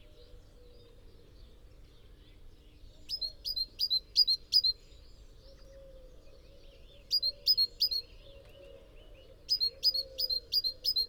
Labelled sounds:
Great Tit (Parus major)
- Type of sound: call